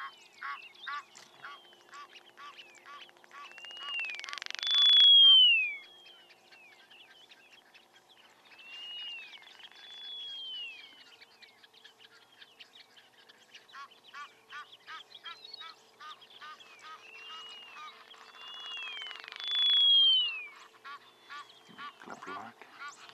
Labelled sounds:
Cape Clapper Lark (Mirafra apiata)
- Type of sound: song